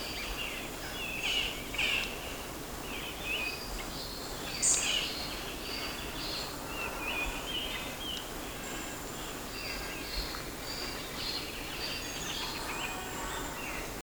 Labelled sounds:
Magellanic Woodpecker (Campephilus magellanicus)
- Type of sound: call